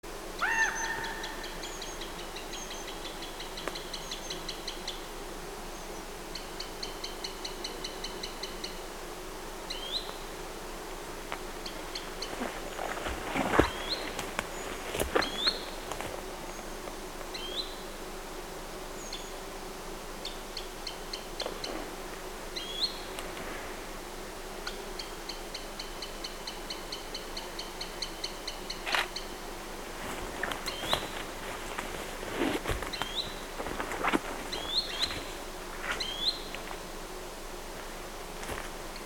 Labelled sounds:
Green Sandpiper (Tringa ochropus)
- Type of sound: alarm call
- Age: adult
- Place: Khonuu, Momskiy Natsional'nyy Ulus, Respublika Sakha (Yakutiya), Russian Federation
- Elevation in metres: 200
- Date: 2021-07-23 09:30